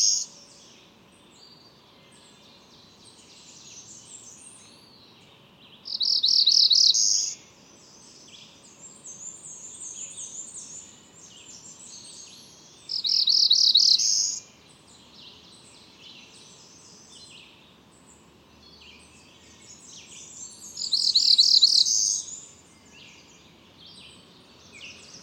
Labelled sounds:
Cerulean Warbler (Setophaga cerulea)
- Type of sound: song